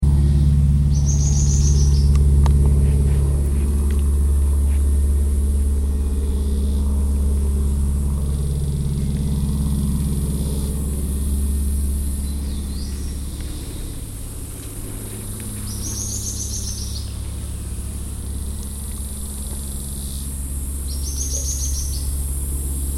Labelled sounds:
Streaked Xenops (Xenops rutilans)
- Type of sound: song
- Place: Nazaré Paulista, São Paulo, Brazil
- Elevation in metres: 1000
- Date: 2014-02-10 08:30